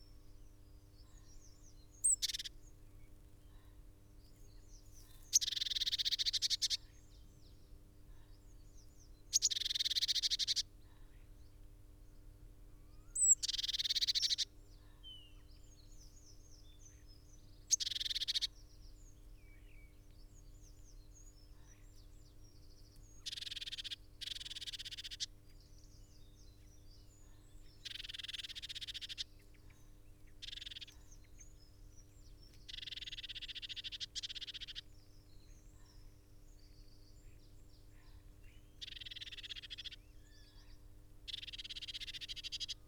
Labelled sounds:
Eurasian Blue Tit (Cyanistes caeruleus)
- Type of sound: call